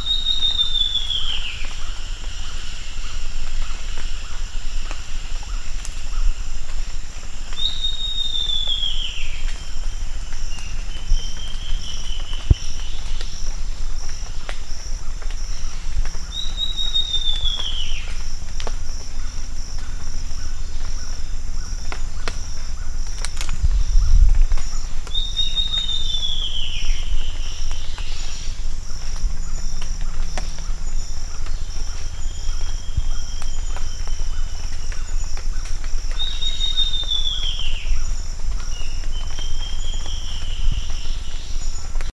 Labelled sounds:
Southern Chestnut-tailed Antbird (Sciaphylax hemimelaena)
- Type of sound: song